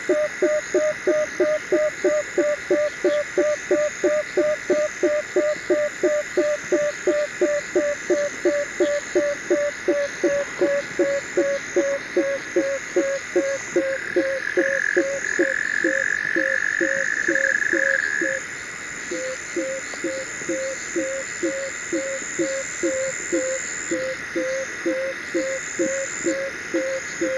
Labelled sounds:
Chestnut-headed Flufftail (Sarothrura lugens)
- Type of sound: song